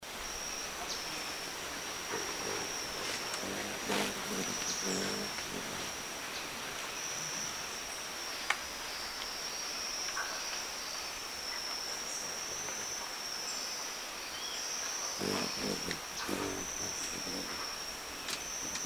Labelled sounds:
Crowned Woodnymph (Thalurania colombica)
- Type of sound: call
- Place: Rancho Naturalista, Costa Rica
- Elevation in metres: 950
- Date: 2014-01-09 07:30